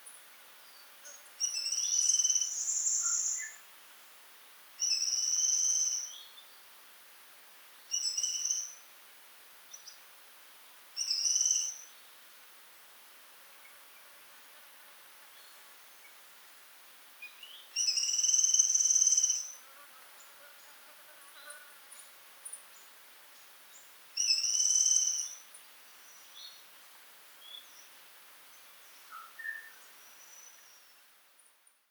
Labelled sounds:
Fork-tailed Sunbird (Aethopyga christinae)
- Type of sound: call